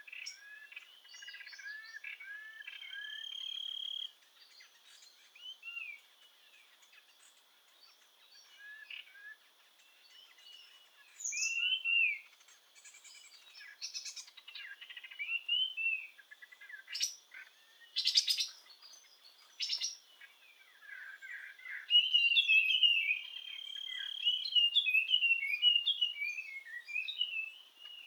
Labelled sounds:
Puff-throated Babbler (Pellorneum ruficeps)
- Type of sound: song